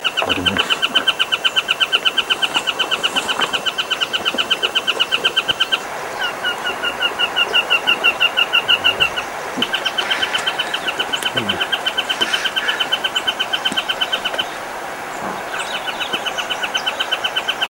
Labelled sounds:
Diademed Tapaculo (Scytalopus schulenbergi)
- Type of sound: call
- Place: Pillahuata, Manu Road, Peru
- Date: 2004-11-16 10:20